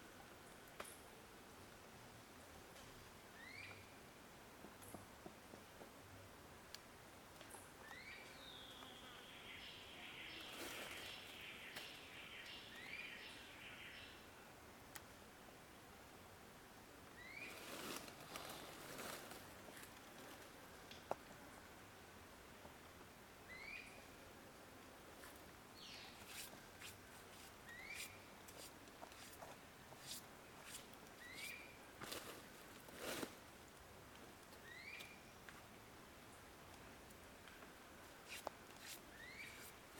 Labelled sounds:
Great Crested Flycatcher (Myiarchus crinitus)
- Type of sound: call